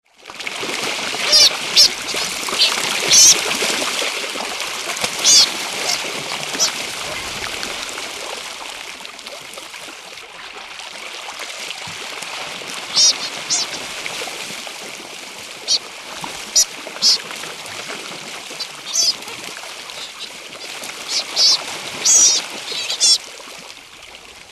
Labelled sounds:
Chilelire (Puffinus creatopus)
- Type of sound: call
- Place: Frente a San Antonio, V Region, Chile
- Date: 2003-10-17